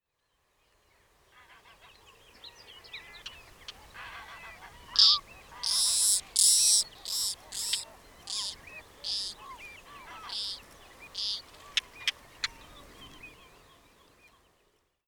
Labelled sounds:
Northern Wheatear (Oenanthe oenanthe)
- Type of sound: alarm call, begging call, call
- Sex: female, male
- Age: adult, juvenile, nestling
- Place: De Tuintjes (near De Cocksdorp), Texel, Noord-Holland, Netherlands
- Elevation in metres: 0
- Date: 2023-06-03 7:36
- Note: Four fledglings being fed by both adults. Adults calling while checking the area for danger (sometimes alarmcalls when they found me sitting metres away from where the birds perched) before feeding the juveniles